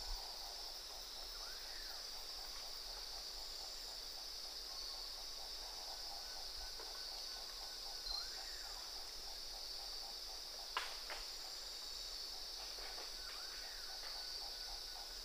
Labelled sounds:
Pauraque (Nyctidromus albicollis)